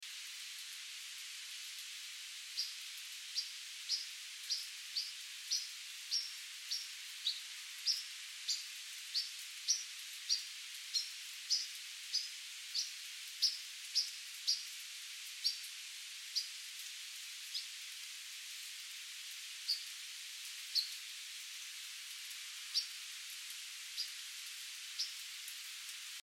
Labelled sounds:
European Pied Flycatcher (Ficedula hypoleuca)
- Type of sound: call
- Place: Gemeinde Schlins (near Schlins), Feldkirch, Vorarlberg, Austria
- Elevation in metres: 550
- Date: 2020-08-30 10:00